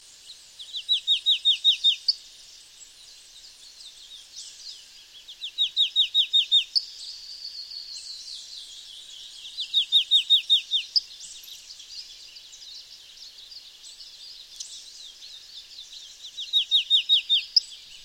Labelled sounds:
Golden Vireo (Vireo hypochryseus)
- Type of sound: song
- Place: canyon del sabino Santa María Tecomavaca, Santa María Tecomavaca, Oaxaca, Mexico
- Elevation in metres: 650
- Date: 2017-07-04 07:00
- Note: wildtronics mono amplified DR05 audacity AuFilter and normalized -3db